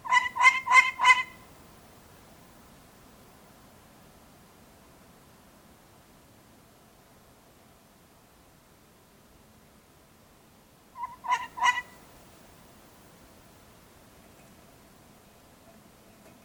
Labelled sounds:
Tawny Owl (Strix aluco)
- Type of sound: call